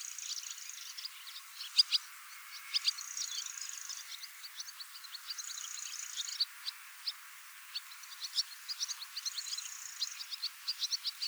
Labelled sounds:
Barn Swallow (Hirundo rustica)